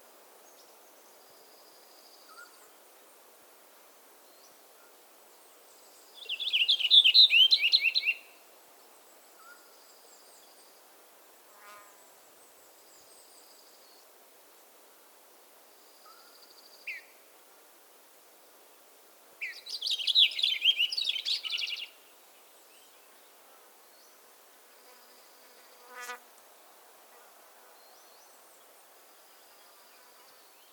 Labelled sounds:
Cassin's Finch (Haemorhous cassinii)
- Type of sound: song